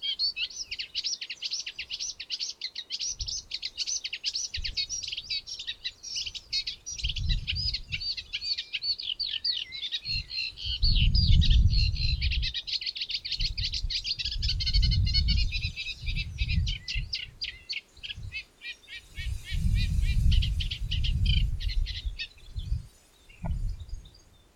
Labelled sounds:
Eurasian Reed Warbler (Acrocephalus scirpaceus)
- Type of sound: song